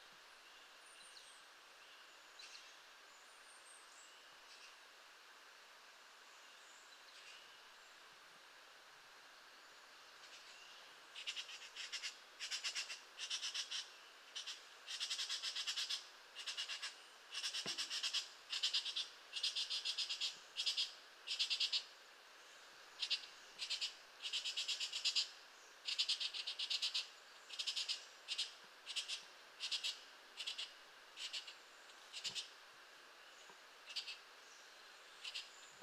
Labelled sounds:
Grey-barred Wren (Campylorhynchus megalopterus)
- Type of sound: call